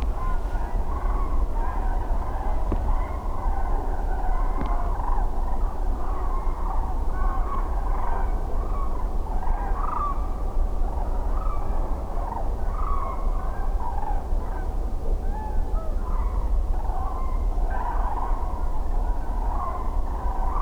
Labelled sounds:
Common Crane (Grus grus)
- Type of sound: flight call